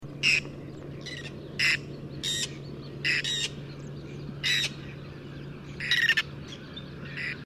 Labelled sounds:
Whiskered Tern (Chlidonias hybrida)
- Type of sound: alarm call, call
- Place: El Baix Ebre (near L'Ampolla), Tarragona, Catalunya, Spain
- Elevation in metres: 0
- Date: 2015-07-19 08:51